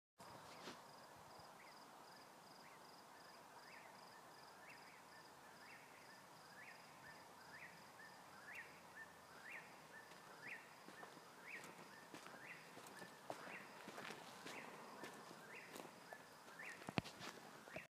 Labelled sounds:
Eastern Whip-poor-will (Antrostomus vociferus)
- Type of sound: song
- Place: New Hampshire (near Freedom), Carroll County, New Hampshire, United States
- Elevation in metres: 140
- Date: 2015-07-13 08:00